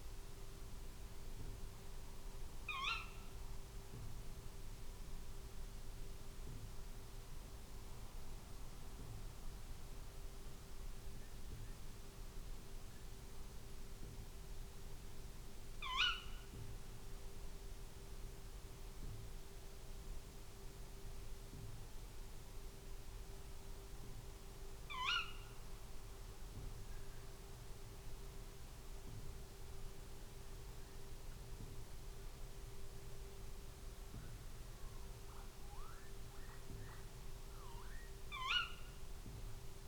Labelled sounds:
Tawny Owl (Strix aluco)
- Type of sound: call